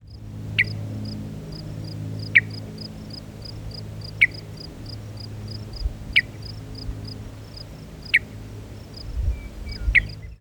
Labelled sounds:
Western Meadowlark (Sturnella neglecta)
- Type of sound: call
- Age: adult
- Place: Pueblo, Pueblo County, Colorado, United States
- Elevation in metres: 1500
- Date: 2022-05-19 10:13
- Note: Natural vocalization from a bird sitting on a fence post in grasses